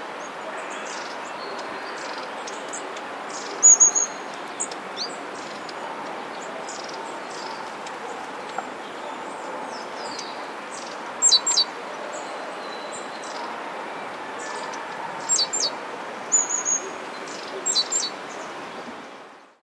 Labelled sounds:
Great Tit (Parus major)
- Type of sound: song